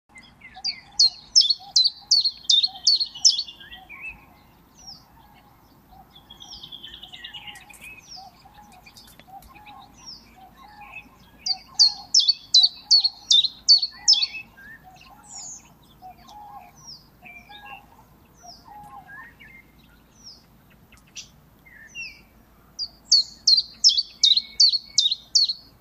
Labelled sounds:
Common Chiffchaff (Phylloscopus collybita)
- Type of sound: song
- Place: Oder-Spree (near Storkow (Mark)), Brandenburg, Germany
- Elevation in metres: 30
- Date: 2018-04-06 06:01